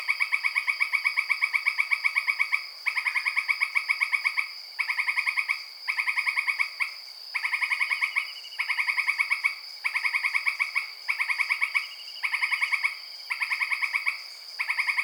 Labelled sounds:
White-crowned Tapaculo (Scytalopus atratus)
- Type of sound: song
- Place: RNA Arrierito Anqioqueño, Anorí, Antioquia, Colombia
- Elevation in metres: 1600
- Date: 2020-03-09 08:00